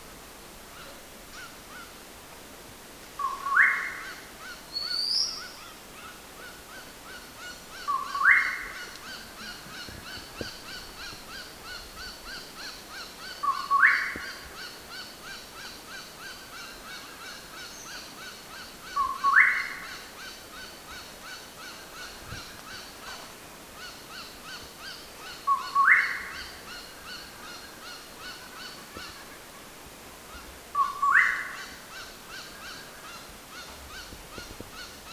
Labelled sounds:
Fülleborn's Boubou (Laniarius fuelleborni)
- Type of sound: call